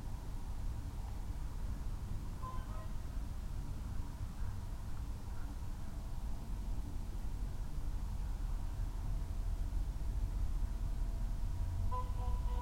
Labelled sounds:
Whooper Swan (Cygnus cygnus)